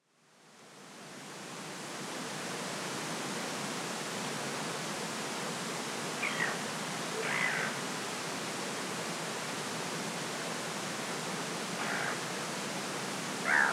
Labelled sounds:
Silver Gull (Chroicocephalus novaehollandiae)
- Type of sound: flight call
- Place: Gilgai Wetland, Pilliga, New South Wales, Australia
- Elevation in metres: 220
- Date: 2020-06-27 22:30
- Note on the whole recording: Flying overhead at night